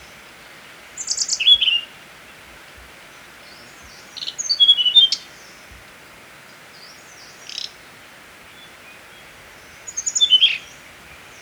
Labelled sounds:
Blue-throated Blue Flycatcher (Cyornis rubeculoides)
- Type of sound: song